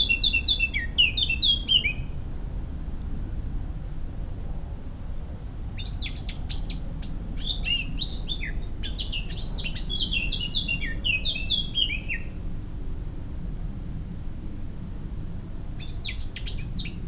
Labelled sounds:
Eurasian Blackcap (Sylvia atricapilla)
- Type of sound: song